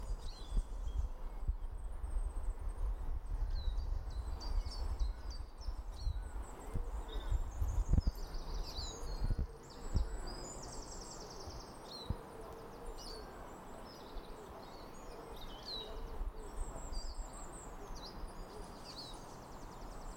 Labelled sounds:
Eurasian Siskin (Spinus spinus)
- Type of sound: call
- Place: Cork, County Cork, Ireland
- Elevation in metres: 50
- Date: 2017-04-17 12:30
- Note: Calls from a perched male that had earlier been singing